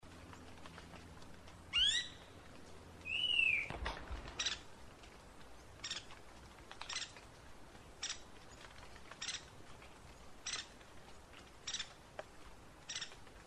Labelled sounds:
Crimson-mantled Woodpecker (Colaptes rivolii)
- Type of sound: call, song
- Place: Reserva Tapichalaca, Valladolid, Zamora-Chinchipe, Ecuador
- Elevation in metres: 2600
- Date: 2005-12-21 13:00